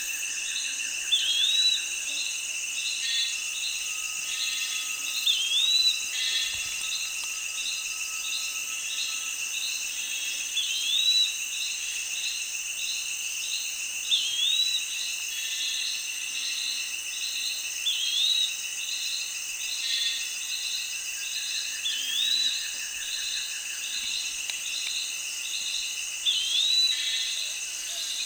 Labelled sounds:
Eastern Wood Pewee (Contopus virens)
- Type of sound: song
- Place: Extrema, Bolivia
- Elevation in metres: 260
- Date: 2022-12-17 18:12